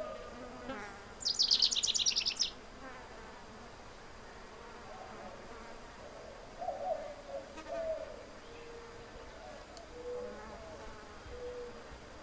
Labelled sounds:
Rufous-crowned Sparrow (Aimophila ruficeps)
- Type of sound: song